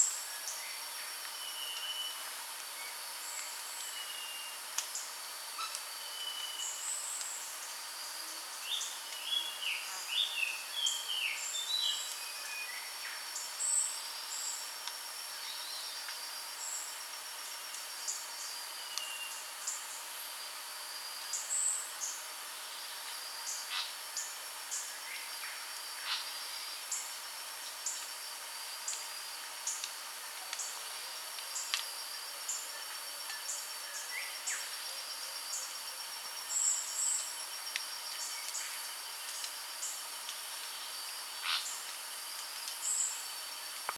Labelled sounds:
Red-breasted Pygmy Parrot (Micropsitta bruijnii)
- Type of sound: call